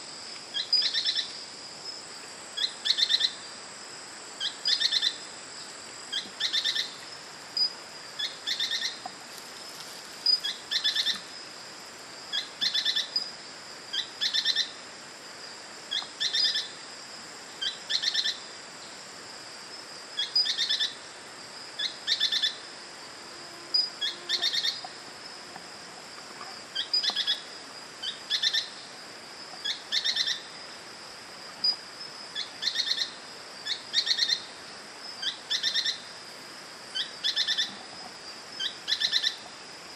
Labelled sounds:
Spix's Spinetail (Synallaxis spixi)
- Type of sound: SONG
- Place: Brazil RPPN Chácara Edith, Brusque, Santa Catarina, Brazil
- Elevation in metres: 50
- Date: 2011-09-18 13:00